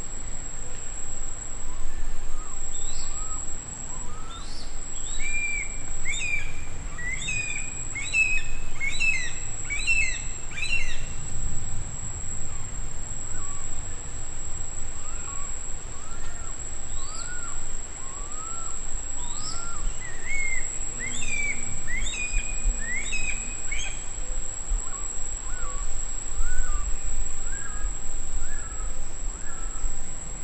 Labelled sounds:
Grey-lined Hawk (Buteo nitidus)
- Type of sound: song